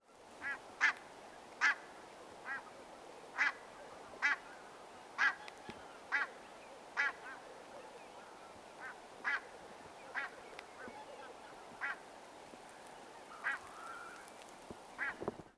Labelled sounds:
Barnacle Goose (Branta leucopsis)
- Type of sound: flight call
- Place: Tooma, Jõgeva Parish, Jõgeva County, Estonia
- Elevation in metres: 80
- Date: 2023-04-26 06:00